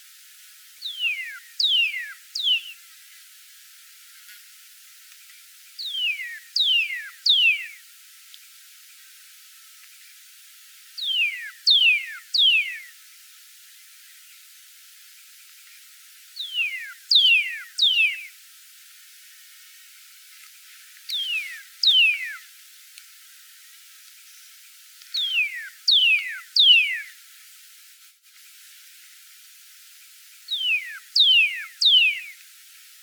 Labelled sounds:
Pyrrhuloxia (Cardinalis sinuatus)
- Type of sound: song